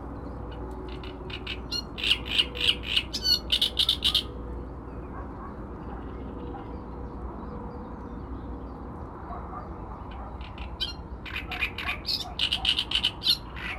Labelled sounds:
Great Reed Warbler (Acrocephalus arundinaceus)
- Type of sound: call
- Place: Mykolaiv, Mykolaivs'kyi district, Lviv Oblast, Ukraine
- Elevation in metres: 280
- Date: 2023-06-13 16:30